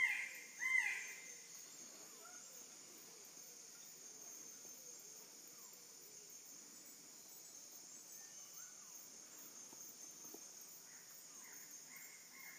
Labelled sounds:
Red Bird-of-paradise (Paradisaea rubra)
- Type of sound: call